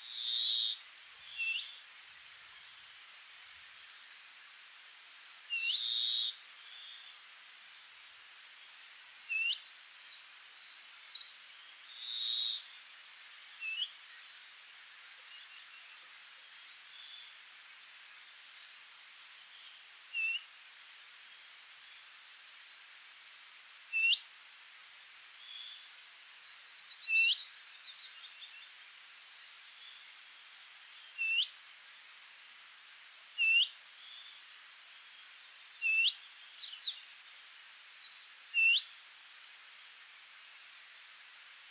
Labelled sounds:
Brambling (Fringilla montifringilla)